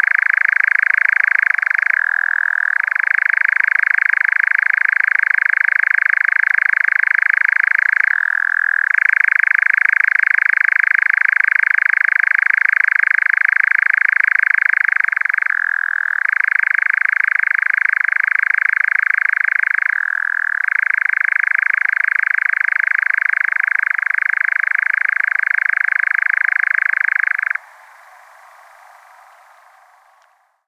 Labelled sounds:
European Nightjar (Caprimulgus europaeus)
- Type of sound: churring